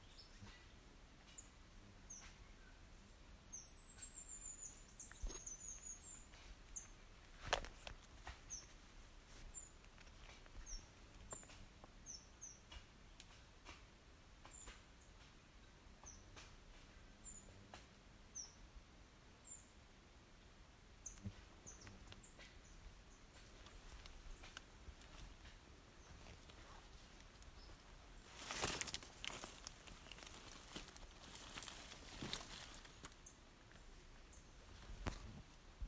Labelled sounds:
Golden-eyed Flowerpiercer (Diglossa glauca)